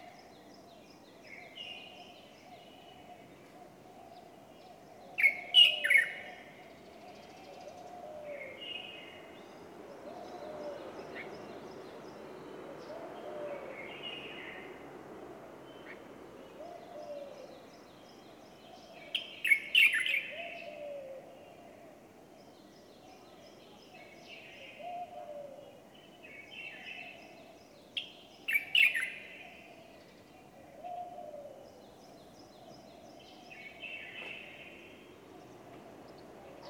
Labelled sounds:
Light-vented Bulbul (Pycnonotus sinensis)
- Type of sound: song